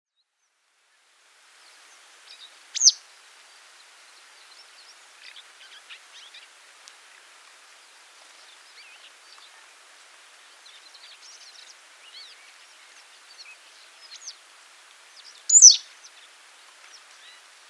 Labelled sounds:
Citrine Wagtail (Motacilla citreola)
- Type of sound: song
- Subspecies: citreola
- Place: Korgalzhyn region, Akmola, Kazakhstan
- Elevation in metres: 316
- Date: 2013-05-20 12:00